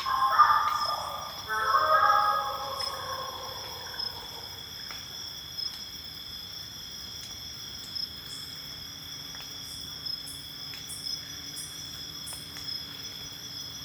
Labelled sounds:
Orange-footed Scrubfowl (Megapodius reinwardt)
- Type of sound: song